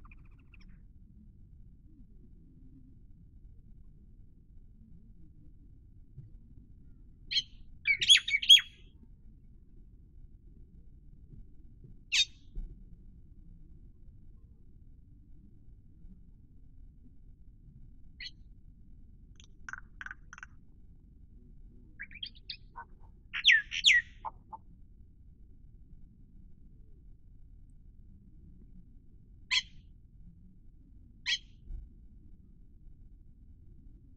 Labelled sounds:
Common Myna (Acridotheres tristis)
- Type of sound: call
- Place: Sarahan, Shimla, Himachal Pradesh, India
- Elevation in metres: 2200
- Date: 2013-01-01 15:00